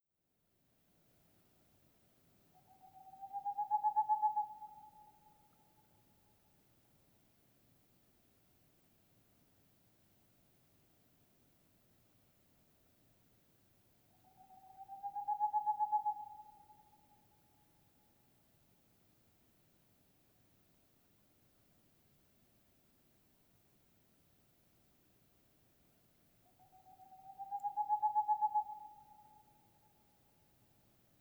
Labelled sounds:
Boreal Owl (Aegolius funereus)
- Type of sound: song
- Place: Vindeln, Vindeln Municipality, Västerbottens län, Sweden
- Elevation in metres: 170
- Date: 2019-03-01 01:00